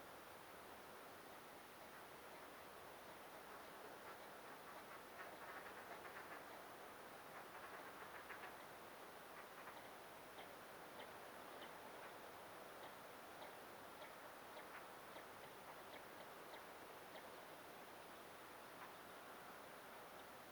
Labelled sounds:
Northern Shoveler (Spatula clypeata)
- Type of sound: nocturnal flight call
- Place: Merville-Franceville-Plage, Calvados, Normandie, France
- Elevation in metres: 10
- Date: 2020-04-03 23:30